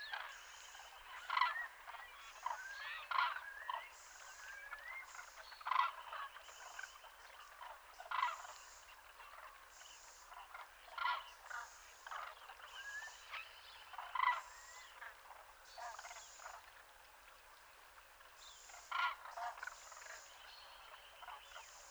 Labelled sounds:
Common Crane (Grus grus)
- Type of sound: call